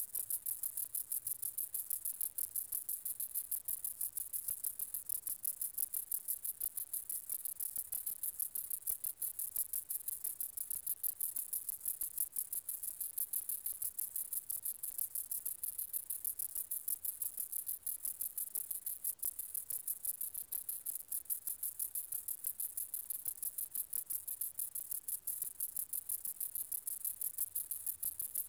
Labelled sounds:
Stripe-winged Grasshopper (Stenobothrus lineatus)
- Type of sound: courtship song